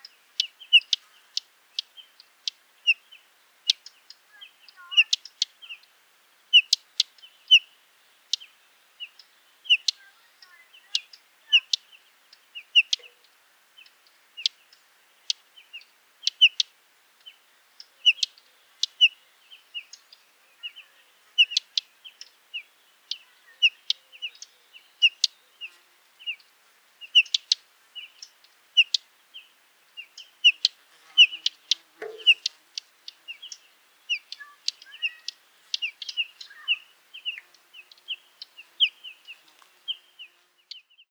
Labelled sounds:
Whinchat (Saxicola rubetra)
- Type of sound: alarm call